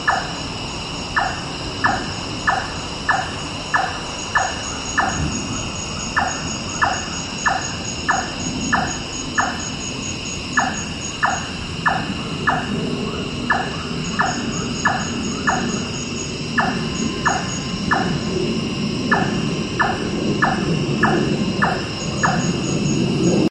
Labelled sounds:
Large-tailed Nightjar (Caprimulgus macrurus)
- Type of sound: song